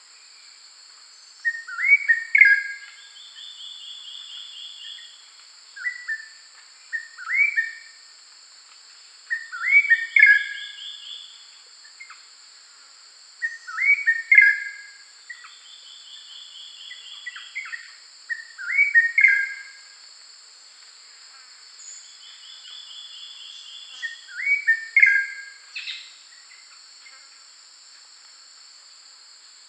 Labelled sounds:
Greater Racket-tailed Drongo (Dicrurus paradiseus)
- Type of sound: song